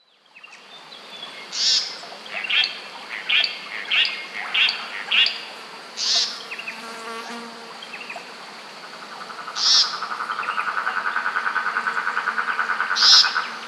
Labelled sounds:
Leaden Flycatcher (Myiagra rubecula)
- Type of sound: call, song
- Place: Dunn's Swamp, Wollemi National Park, New South Wales, Australia
- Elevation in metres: 650
- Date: 2016-10-24 16:30